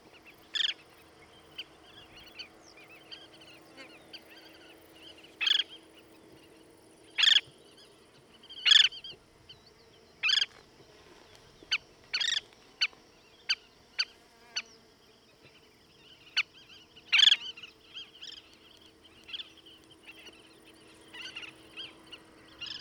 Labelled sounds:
Collared Pratincole (Glareola pratincola)
- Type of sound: call, flight call
- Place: Arles, Bouches-du-Rhône, Provence-Alpes-Côte d'Azur, France
- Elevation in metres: 0
- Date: 2017-07-09 16:00